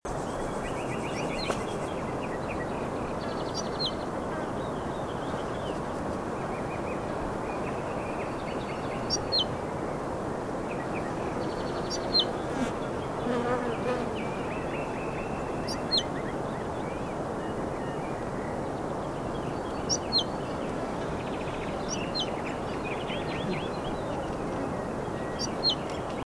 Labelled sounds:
Rufous-naped Tit (Periparus rufonuchalis)
- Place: Akzu Canyon, Akzu-Dzhabagly Nature Reserve, Southern Kazakhstan Province, Kazakhstan
- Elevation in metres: 1400
- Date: 2008-06-08 12:00